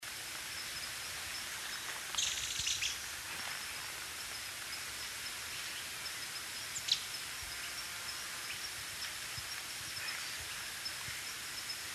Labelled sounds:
Minas Gerais Tyrannulet (Phylloscartes roquettei)
- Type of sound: call, song
- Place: Parque Nacional Cavernas do Peruaçu, Januária, Minas Gerais, Brazil
- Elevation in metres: 750
- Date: 2003-08-06 8:50